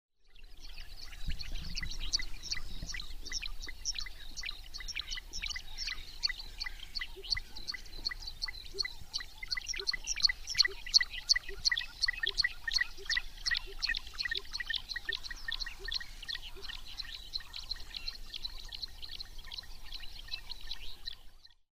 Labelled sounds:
Croaking Cisticola (Cisticola natalensis)
- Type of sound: song
- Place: Pian Upe National Park, Uganda
- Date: 2022-06-14 07:00